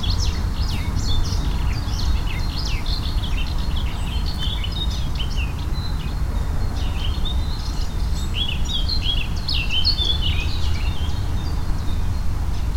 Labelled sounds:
Eurasian Blackcap (Sylvia atricapilla)
- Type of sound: song